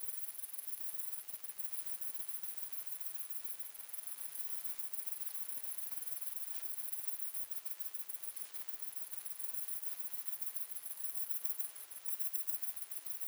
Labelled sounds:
Lost Bright Bush-cricket (Poecilimon amissus)
- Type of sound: calling song
- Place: Arrondissement d'Istres (near Vitrolles), Bouches-du-Rhone, Provence-Alpes-Côte d'Azur, France
- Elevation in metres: 110
- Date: 2023-06-02 22:30